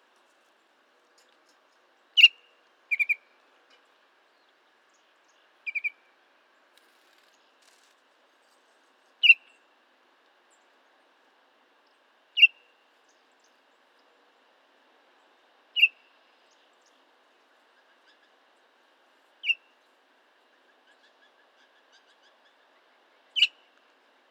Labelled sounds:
Baltimore Oriole (Icterus galbula)